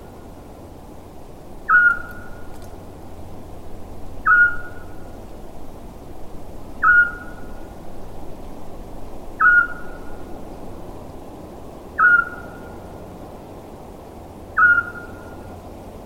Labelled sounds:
Eurasian Scops Owl (Otus scops)
- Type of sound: song